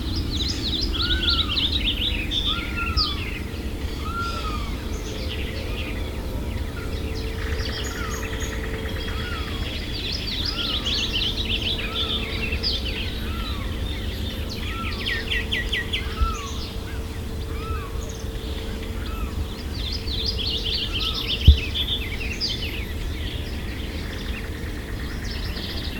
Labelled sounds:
Southern Yellowthroat (Geothlypis velata)
- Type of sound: song
- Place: Victoria, Entre Ríos, Argentina
- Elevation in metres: 10
- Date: 2019-12-03 07:00